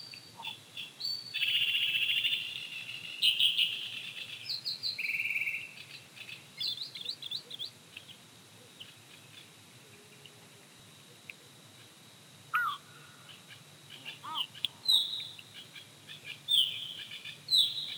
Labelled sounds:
Eurasian Bittern (Botaurus stellaris)
- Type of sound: flight call